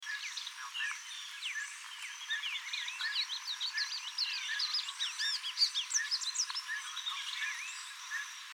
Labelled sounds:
Grey Seedeater (Sporophila intermedia)
- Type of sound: song
- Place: P.N. Mana Dulce, Cundinamarca?, Colombia
- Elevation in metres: 500
- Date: 2008-02-18 06:20
- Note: Only song I apparently recorded of this not-rare species